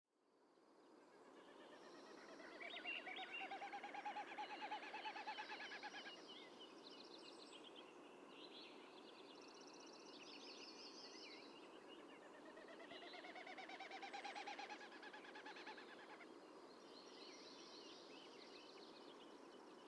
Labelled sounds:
Wilson's Snipe (Gallinago delicata)
- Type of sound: song
- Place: Eagle River Nature Center, Anchorage, Alaska, United States
- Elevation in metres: 150
- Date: 2017-06-19 07:47